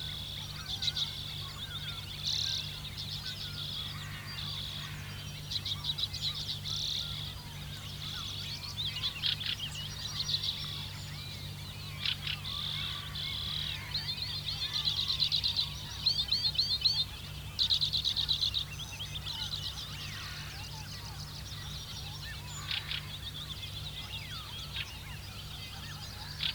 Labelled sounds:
Common Redpoll (Acanthis flammea)